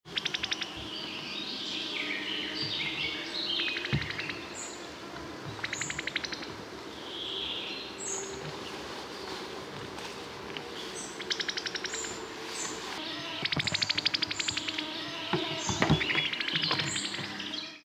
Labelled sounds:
Hazel Grouse (Tetrastes bonasia)
- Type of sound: alarm call
- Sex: female
- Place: Umeå Municipality, Västerbottens län, Sweden
- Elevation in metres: 0
- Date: 2023-06-23 14:30
- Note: Distraction call by female protecting young